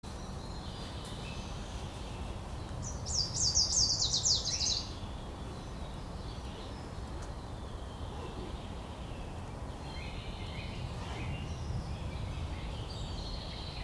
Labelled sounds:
Greenish Warbler (Phylloscopus trochiloides)
- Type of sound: song
- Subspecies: viridanus
- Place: Cheboksary, gorod Cheboksary, Республика Чувашская - Чувашия, Russian Federation
- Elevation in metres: 190
- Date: 2018-06-02 07:30